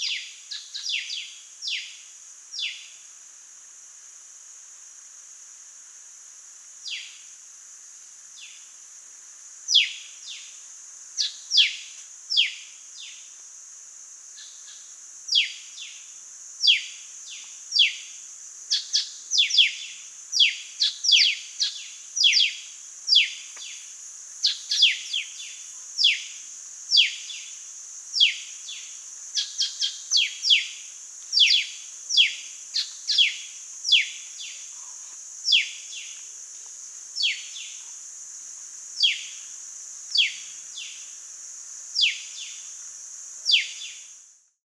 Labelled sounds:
Andaman Drongo (Dicrurus andamanensis)
- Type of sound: call